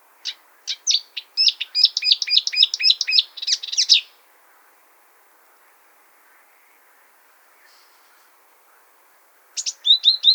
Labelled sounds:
Marsh Warbler (Acrocephalus palustris)